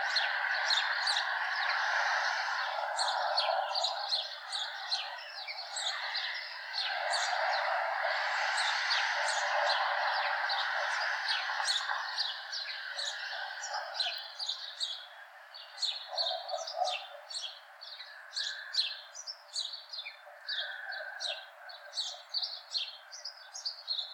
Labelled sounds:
Eurasian Tree Sparrow (Passer montanus)
- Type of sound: song